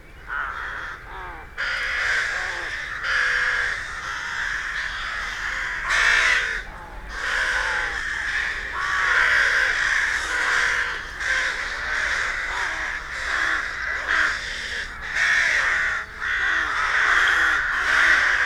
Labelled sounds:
Rook (Corvus frugilegus)